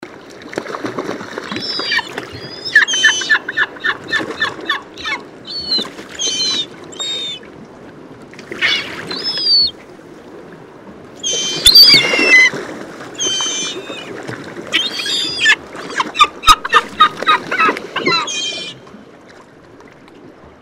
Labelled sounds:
Yellow-legged Gull (Larus michahellis)
- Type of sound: call
- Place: Rødvig havn, Denmark
- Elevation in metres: 1
- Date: 2010-10-29